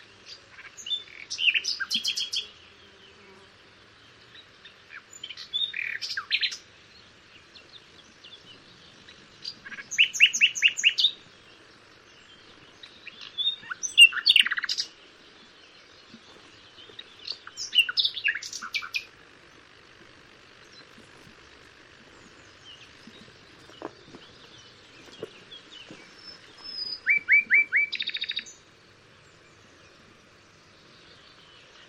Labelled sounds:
Common Nightingale (Luscinia megarhynchos)
- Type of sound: song